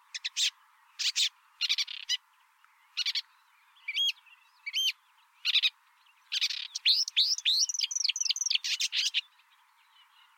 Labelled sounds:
Marsh Warbler (Acrocephalus palustris)
- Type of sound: song